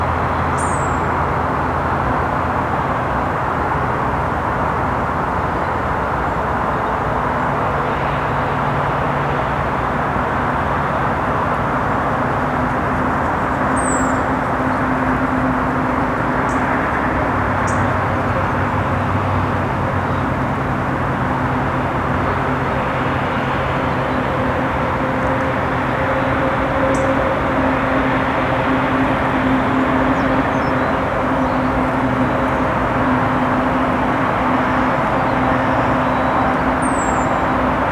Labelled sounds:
European Robin (Erithacus rubecula)
- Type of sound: "triangular" call, call
- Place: Parc de Saint-Cloud (near Saint-Cloud), Hauts-de-Seine, Île-de-France, France
- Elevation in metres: 130
- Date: 2019-08-30 07:00